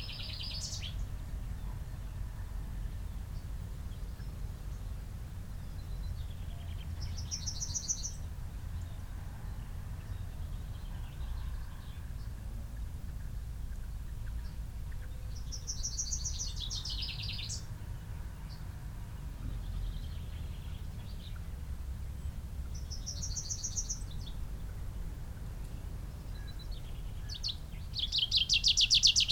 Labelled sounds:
Common Chaffinch (Fringilla coelebs)
- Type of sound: song